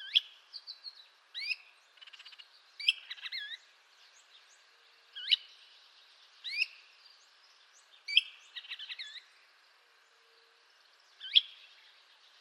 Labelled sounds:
Nutting's Flycatcher (Myiarchus nuttingi)
- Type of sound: dawn song